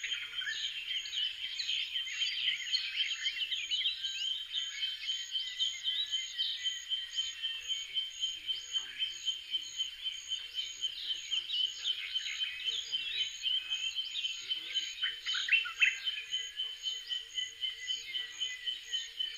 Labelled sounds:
Olive-green Camaroptera (Camaroptera chloronota)